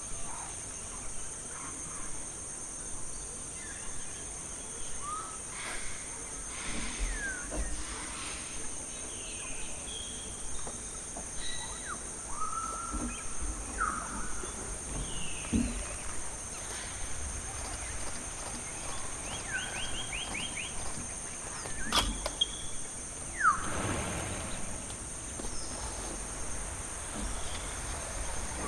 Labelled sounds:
Grey Parrot (Psittacus erithacus)
- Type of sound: song